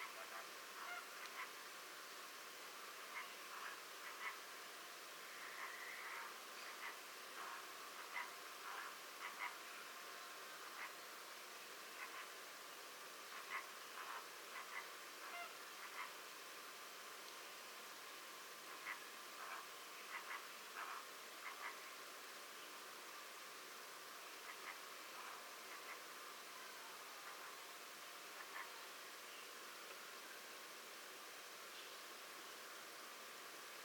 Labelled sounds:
Greater Flamingo (Phoenicopterus roseus)
- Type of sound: nocturnal flight call